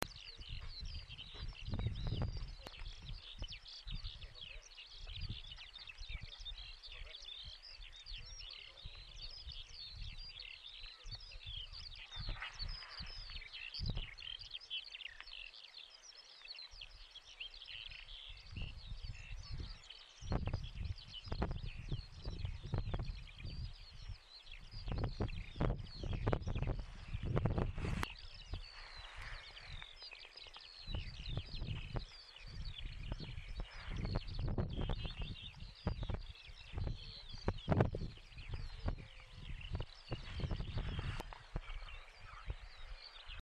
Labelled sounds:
Eurasian Skylark (Alauda arvensis)
- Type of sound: song
- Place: Serra do Larouco, Montalegre, Vila Real, Portugal
- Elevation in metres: 1500
- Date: 2018-07-08 14:50